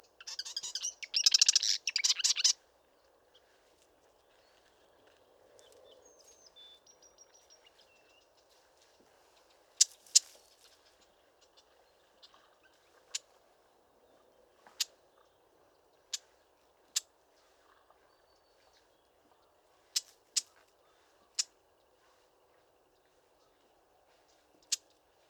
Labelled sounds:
Marsh Wren (Cistothorus palustris)
- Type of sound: call, song
- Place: Mexico City, Federal District, laguna de San Gregorio Atpulco, Mexico
- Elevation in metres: 2200
- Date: 2022-01-17 10:00